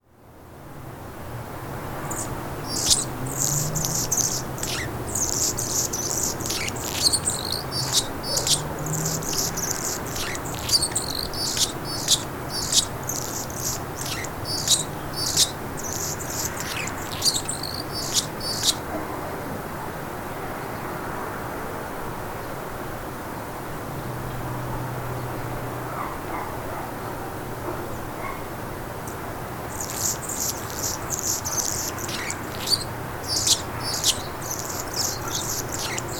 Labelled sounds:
Anna's Hummingbird (Calypte anna)
- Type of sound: song
- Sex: male
- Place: Seneca St, Tucson, Pima County, Arizona, United States
- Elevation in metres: 750
- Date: 2021-10-03 08:39
- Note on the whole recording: Immature male (with incomplete gorget) singing from a mesquite tree in backyard, urban environment. Same individual as XC678281